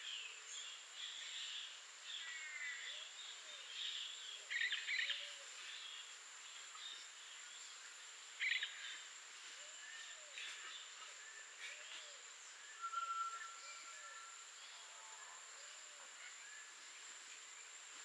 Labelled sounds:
Thicket Tinamou (Crypturellus cinnamomeus)
- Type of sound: song